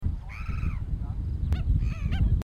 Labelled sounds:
Black-billed Gull (Chroicocephalus bulleri)
- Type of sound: call
- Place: Waitakere, Auckland, New Zealand
- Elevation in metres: 20
- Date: 2013-01-12 07:00